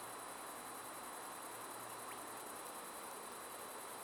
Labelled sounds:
Spotted Crake (Porzana porzana)
- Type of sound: nocturnal flight call
- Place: Hov, Uppsala, Uppsala län, Sweden
- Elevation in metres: 30
- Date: 2022-08-18 22:48
- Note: Similar XC759251